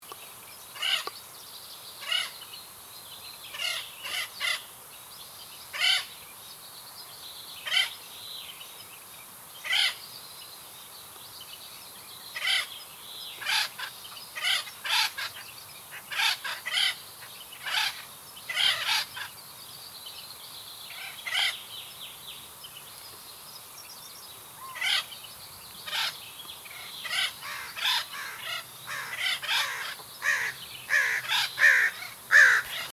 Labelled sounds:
Acorn Woodpecker (Melanerpes formicivorus)
- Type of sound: call
- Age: adult
- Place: Ronald W. Casper Regional Park, Orange County, California, United States
- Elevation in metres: 140
- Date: 2023-05-19 09:00
- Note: About 10m away in oak woodland